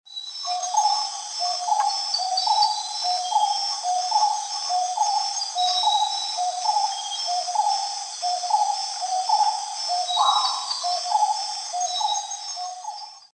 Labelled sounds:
Marbled Wood Quail (Odontophorus gujanensis)
- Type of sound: song
- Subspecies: buckleyi
- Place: Sucumbíos: 'Sacha Lodge', n bank Río Napo, Ecuador
- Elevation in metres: 220
- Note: Moore et al. 2013: Bird Sounds of Ecuador DVD At dusk